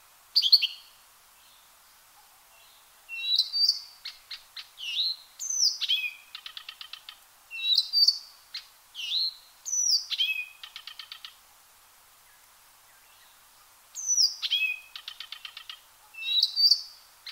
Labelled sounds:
Blyth's Reed Warbler (Acrocephalus dumetorum)